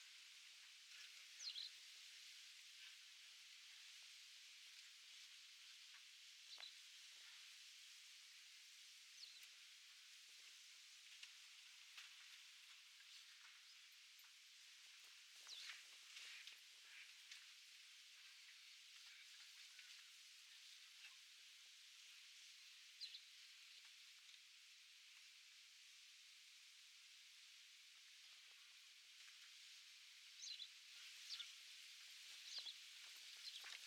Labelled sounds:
White Wagtail (Motacilla alba)
- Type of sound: song
- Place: Wallnau Waterfowl Reserve - Fehmarn, Schleswig-Holstein, Germany
- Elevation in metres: 1
- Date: 2016-09-18 11:40